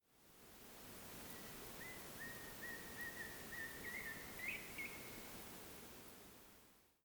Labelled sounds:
Eurasian Pygmy Owl (Glaucidium passerinum)
- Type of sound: call, subsong
- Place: Gmina Dubeninki (near Czarnowo Średnie), gołdapski, Warmińsko-Mazurskie, Poland
- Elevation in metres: 190
- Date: 2020-12-25 07:00
- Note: Spruce forest. Autonomous recorder (AudioMoth)